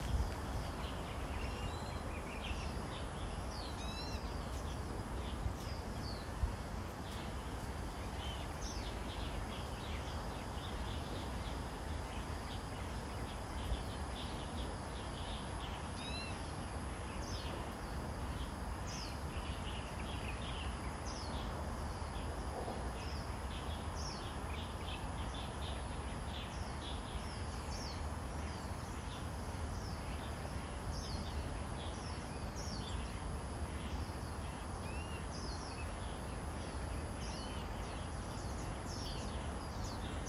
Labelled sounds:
Yellow-bellied Prinia (Prinia flaviventris)
- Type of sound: call
- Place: Xianyue Park, Xiamen, Fujian, China
- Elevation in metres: 120
- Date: 2021-08-27 10:11